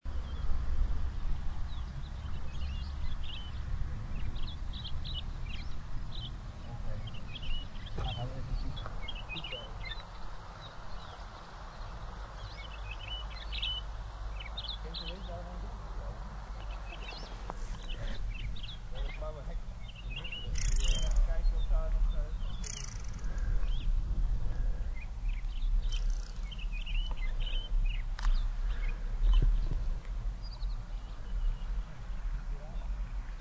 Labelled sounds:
African Crimson-winged Finch (Rhodopechys alienus)
- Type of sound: song
- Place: Oukaimeden, Al Haouz, Marrakech-Safi, Morocco
- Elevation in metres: 2600
- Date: 2016-04-24 19:00
- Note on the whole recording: Compilation of multiple recordings